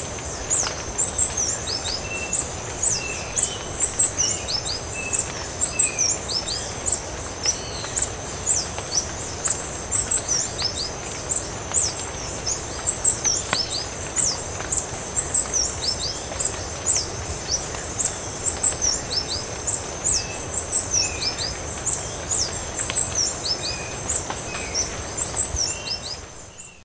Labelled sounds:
Stripe-throated Hermit (Phaethornis striigularis)
- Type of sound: song